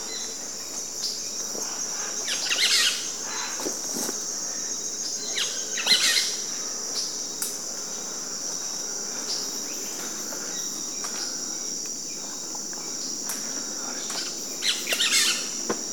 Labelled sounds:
Santarem Parakeet (Pyrrhura amazonum)
- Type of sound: call
- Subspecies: snethlageae
- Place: Linha C-30, Canutama, AM, Brazil
- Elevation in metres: 90
- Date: 2018-07-30 07:30
- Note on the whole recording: Two, perhaps a pair, perched in low-stature terra firme on poor soils, beside a dirt road. They were watched through a scope and studied closely for c. 15 minutes. Lacking any trace of blue on the forehead, or red on the wingbend, and having broad dark centres to the feathers of the bib, rather than narrow ones (more like shaft-streaks), they clearly conformed most closely to the P. lucianii phenotype, but are treated here as P. (amazonum) snethlagae based on range. (Note that Joseph 2002 accorded a much larger range to P. lucianii than is now generally accepted.)